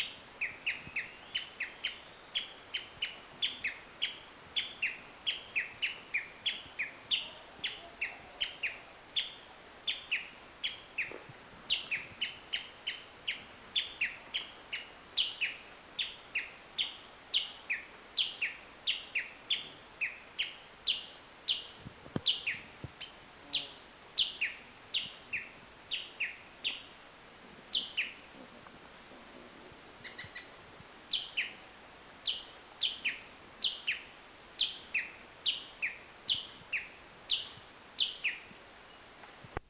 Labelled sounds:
Black-throated Shrike-Tanager (Lanio aurantius)
- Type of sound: call